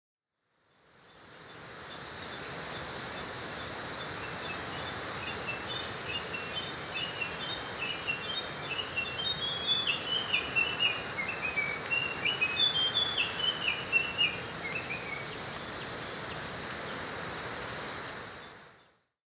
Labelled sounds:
Large-billed Gerygone (Gerygone magnirostris)
- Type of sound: song
- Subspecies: cairnsensis
- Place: Russell River NP, Queensland, Australia
- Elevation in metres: 10
- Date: 2020-01-21 08:30